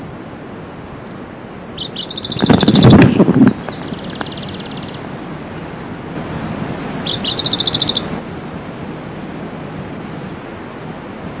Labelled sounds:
Barratt's Warbler (Bradypterus barratti)
- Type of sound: call
- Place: Gods Window, Blyde Canyon, Mpumalanga, South Africa
- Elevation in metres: 1300
- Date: 1990-01-01 08:30